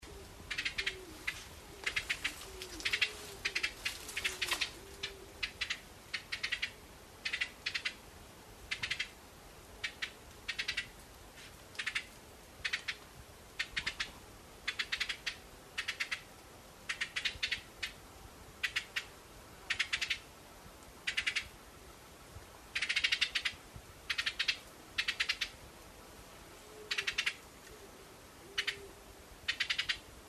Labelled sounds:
Bar-winged Wood Wren (Henicorhina leucoptera)
- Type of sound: alarm call
- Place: Ecuador Sector La Zarza, Cordillera del Cóndor (Zamora Chinchipe), Ecuador
- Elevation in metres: 1600
- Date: 2012-11-11 09:00